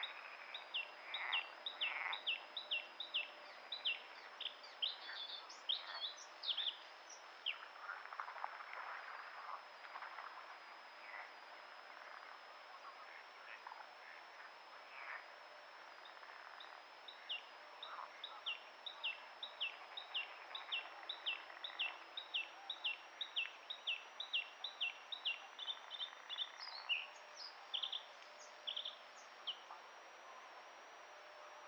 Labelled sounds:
Bluethroat (Luscinia svecica)
- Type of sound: song